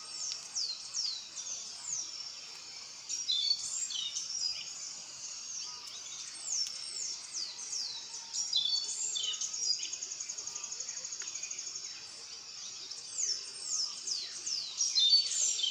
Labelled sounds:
Orange-billed Nightingale-Thrush (Catharus aurantiirostris)
- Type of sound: song